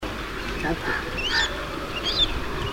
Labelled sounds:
Pallid Harrier (Circus macrourus)
- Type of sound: flight call
- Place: Jamnagar, Gujarat, India
- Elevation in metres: 0
- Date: 2013-02-12 11:00